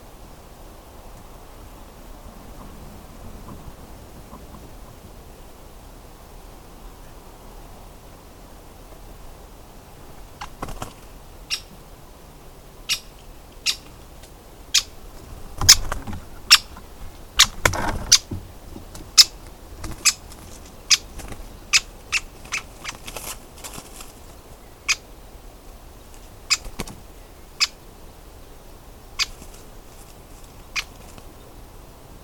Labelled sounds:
Great Spotted Woodpecker (Dendrocopos major)
- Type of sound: call